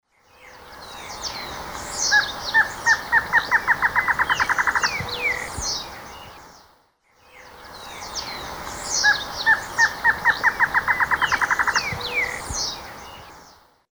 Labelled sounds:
Northern Slaty Antshrike (Thamnophilus punctatus)
- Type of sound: song
- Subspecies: leucogaster
- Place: Cajamarca: San Ignacio road, Peru
- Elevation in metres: 665